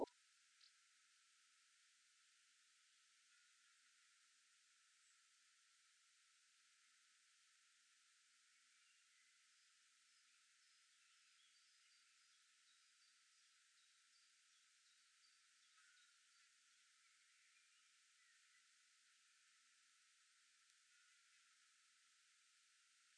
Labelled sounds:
Common Chiffchaff (Phylloscopus collybita)
- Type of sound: song
- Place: La Segarra (near Copons), Barcelona, Catalunya, Spain
- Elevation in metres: 600
- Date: 2015-06-24 19:00